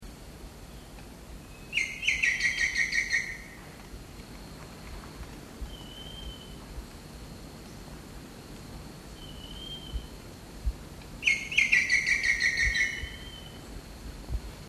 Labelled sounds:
Cinnamon-browed Melidectes (Melidectes ochromelas)
- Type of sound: song?
- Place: Lake Habbema trek, Snow Mountains, Papua, Indonesia
- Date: 2002-06-17 09:00